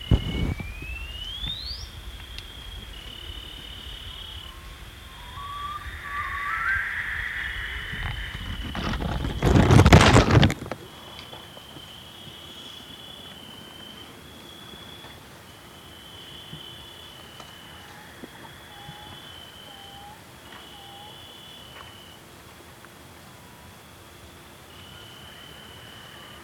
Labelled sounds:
Sickle-winged Guan (Chamaepetes goudotii)
- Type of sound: call